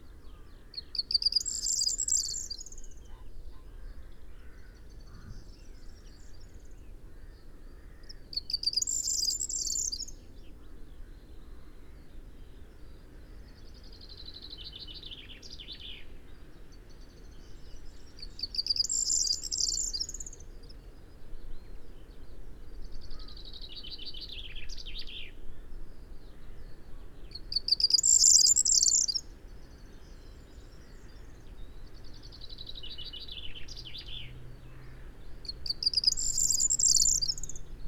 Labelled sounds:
Corn Bunting (Emberiza calandra)
- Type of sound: song